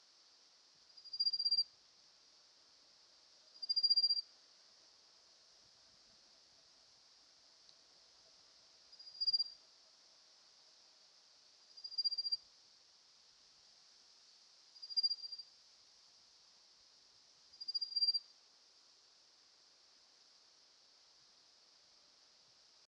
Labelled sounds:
Rufous-faced Warbler (Abroscopus albogularis)
- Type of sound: song